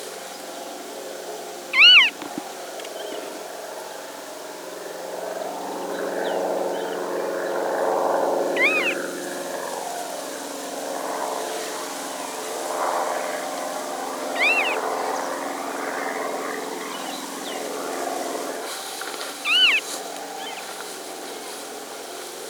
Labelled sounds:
Western Marsh Harrier (Circus aeruginosus)
- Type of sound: call, flight call, song
- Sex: male
- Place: Île de Ré, France
- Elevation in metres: 0
- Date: 2019-05-12 08:00